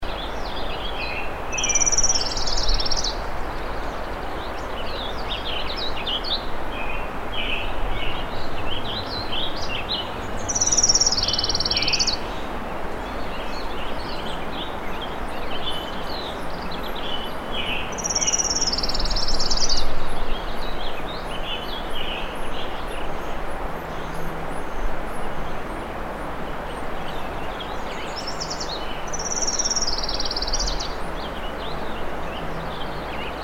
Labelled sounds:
Orange-crowned Warbler (Leiothlypis celata)
- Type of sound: song
- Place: Nature Conservancy South Fork Preserve, San Miguel County, Colorado, United States
- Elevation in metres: 2500
- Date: 2014-06-25 09:28
- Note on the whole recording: Natural song, given from tall willow grove near boardwalk and observation platform. Signal amplified several dB